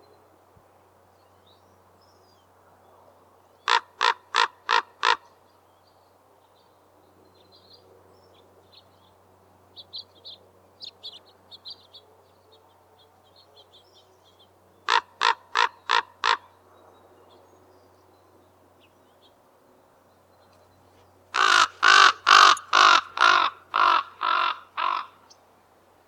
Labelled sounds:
Northern Raven (Corvus corax)